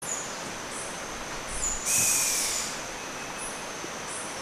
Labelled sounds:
White-throated Woodpecker (Piculus leucolaemus)
- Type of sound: call
- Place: Reserva Natural La Isla Escondida, Orito, Putumayo, Colombia
- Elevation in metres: 850
- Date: 2016-07-29 13:15
- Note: Call from a male sitting motionless on a stump in a small forest clearing. The bird gave this call at a rate of about one a minute for five minutes or so, after which it was joined by a female, and they began working the stump together